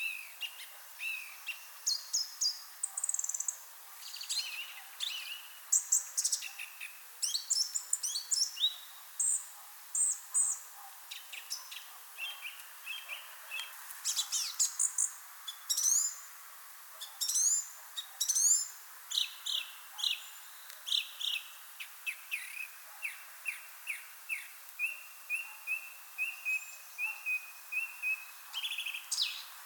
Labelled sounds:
Song Thrush (Turdus philomelos)
- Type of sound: song